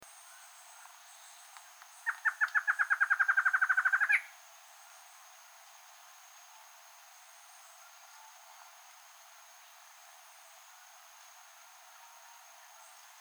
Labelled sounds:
Acre Antshrike (Thamnophilus divisorius)
- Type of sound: song
- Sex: male
- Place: Parque Nacional da Serra do Divisor, State of Acre, Brazil
- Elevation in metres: 340
- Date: 2019-05-12 07:30